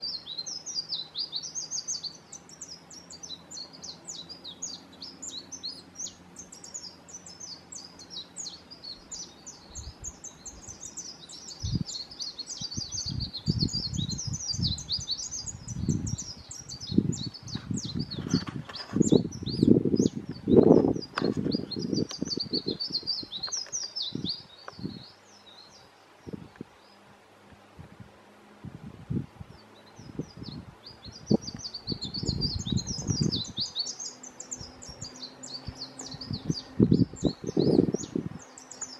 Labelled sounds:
Spectacled Whitestart (Myioborus melanocephalus)
- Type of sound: song
- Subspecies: ruficoronatus
- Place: Paramo Bordoncillo Santiago, Putumayo, Colombia
- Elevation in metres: 3400
- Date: 2016-01-14 13:00